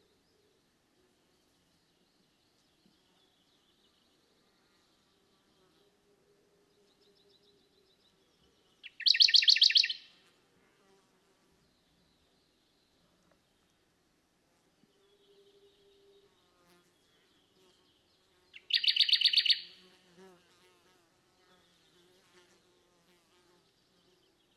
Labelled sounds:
Radde's Warbler (Phylloscopus schwarzi)
- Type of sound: song